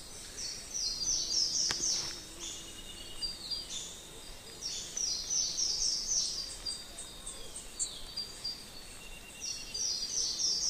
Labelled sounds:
Slate-throated Whitestart (Myioborus miniatus)
- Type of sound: song